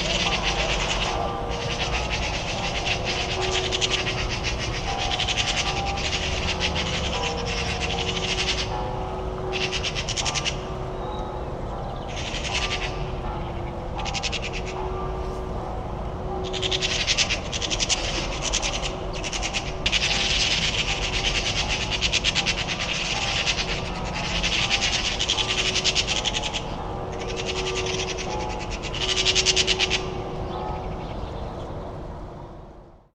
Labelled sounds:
Eurasian Magpie (Pica pica)
- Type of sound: call